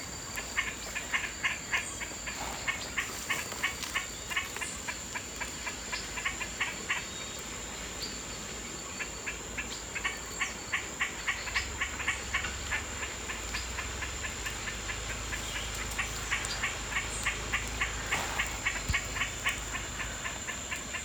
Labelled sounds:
Henna-capped Foliage-gleaner (Clibanornis rectirostris)
- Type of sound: call